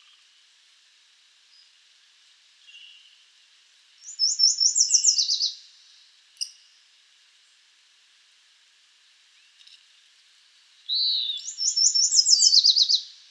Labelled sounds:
American Yellow Warbler (Setophaga aestiva)
- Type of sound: song